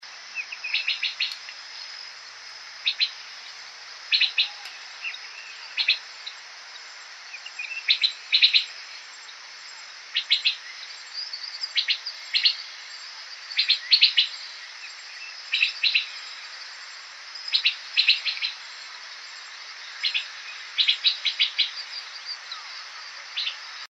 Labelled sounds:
Forbes's Blackbird (Anumara forbesi)
- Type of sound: call
- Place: Barreiros, Pernambuco, Brazil
- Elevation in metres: 20
- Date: 2011-07-24